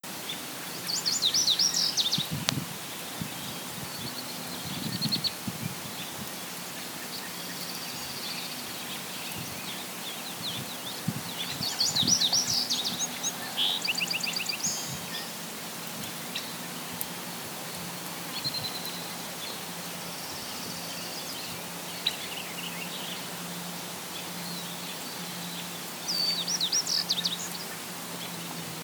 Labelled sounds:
Lazuli Bunting (Passerina amoena)
- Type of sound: song
- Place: Bruce Rd Overlook - Finley NWR, Corvallis, Benton County, Oregon, United States
- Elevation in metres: 80
- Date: 2018-05-14 10:19
- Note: Heard from canopy, bird not seen. 6dB high pass filter at 700kHz. 12dB amplification